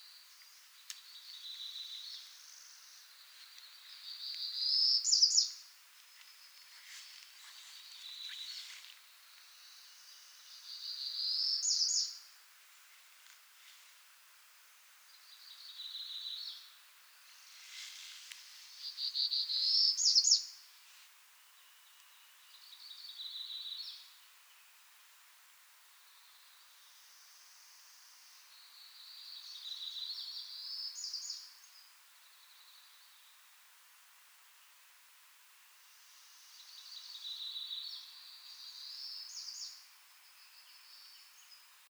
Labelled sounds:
Townsend's Warbler (Setophaga townsendi)
- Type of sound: song